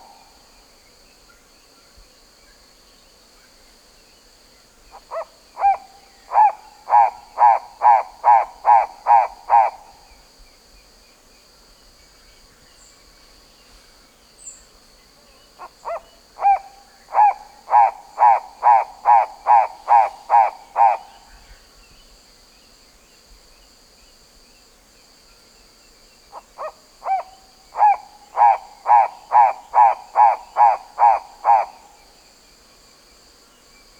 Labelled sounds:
Fischer's Turaco (Tauraco fischeri)
- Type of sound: song